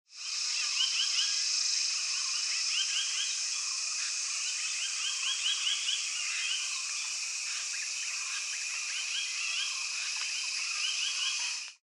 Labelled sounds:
Yellow-browed Bulbul (Acritillas indica)
- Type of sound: call
- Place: Thattekad Bird Sanctuary--Urulanthanni, Idukki County, Kerala, India
- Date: 2017-04-11 8:00